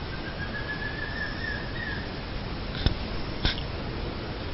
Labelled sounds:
Greyish Mourner (Rhytipterna simplex)
- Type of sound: song
- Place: Cruzeiro do Sul, Acre (Campinarana) white sand vegetation, Brazil
- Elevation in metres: 220
- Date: 2013-06-29 07:30